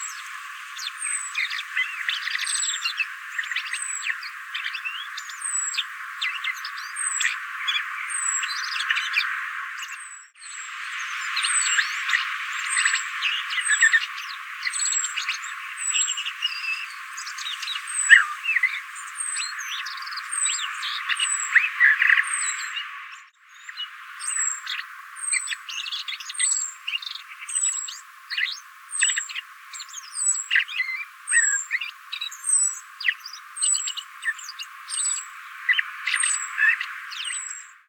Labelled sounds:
Common Blackbird (Turdus merula)
- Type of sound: subsong